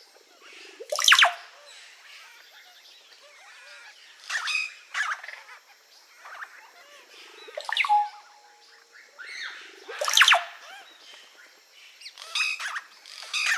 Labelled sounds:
Russet-backed Oropendola (Psarocolius angustifrons)
- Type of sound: song
- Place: Reserva Natural Palmarí, Rio Javarí, AM, Brazil
- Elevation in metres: 80
- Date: 2018-08-19 09:00